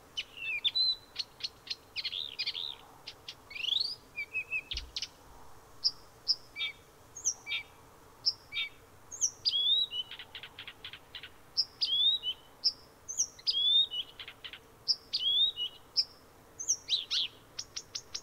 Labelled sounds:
Blyth's Reed Warbler (Acrocephalus dumetorum)